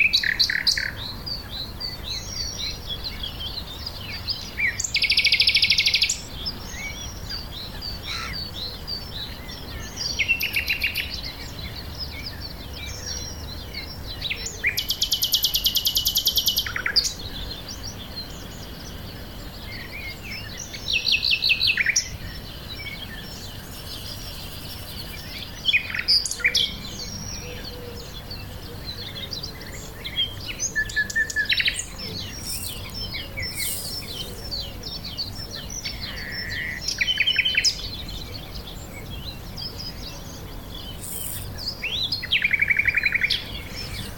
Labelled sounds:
Common Nightingale (Luscinia megarhynchos)
- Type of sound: song